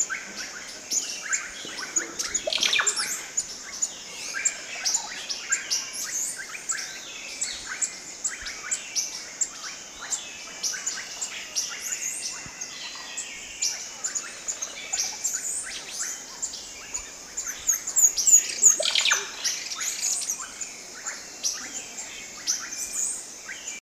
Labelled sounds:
Speckled Spinetail (Cranioleuca gutturata)
- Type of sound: call